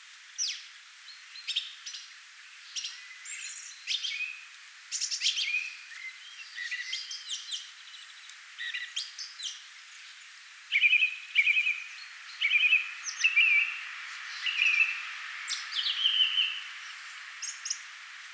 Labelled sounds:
Song Thrush (Turdus philomelos)
- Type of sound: song